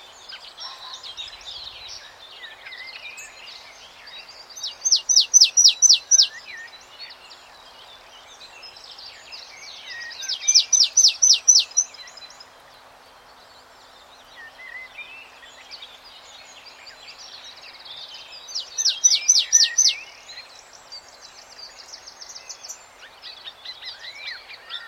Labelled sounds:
Marsh Tit (Poecile palustris)
- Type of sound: song